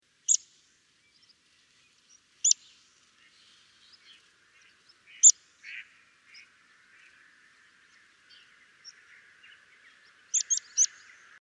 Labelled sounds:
Meadow Pipit (Anthus pratensis)
- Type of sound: flight call
- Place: Uitkerkse polders, West-Vlaanderen, Belgium
- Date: 2007-09-23 09:20